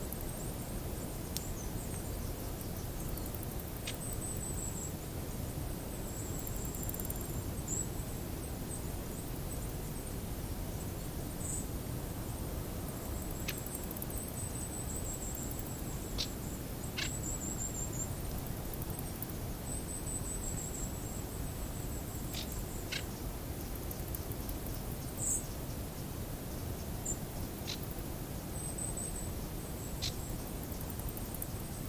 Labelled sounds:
Eurasian Reed Warbler (Acrocephalus scirpaceus)
- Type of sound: call